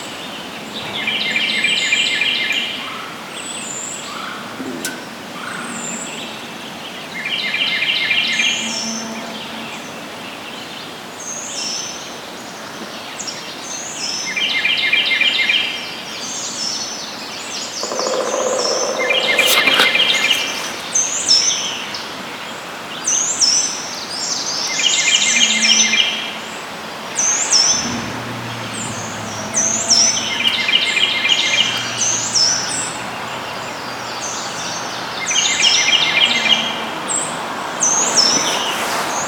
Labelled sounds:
Tufted Titmouse (Baeolophus bicolor)
- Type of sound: call
- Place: Windsor, Isle of Wight County, Virginia, United States
- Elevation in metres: 10
- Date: 2016-04-24 07:30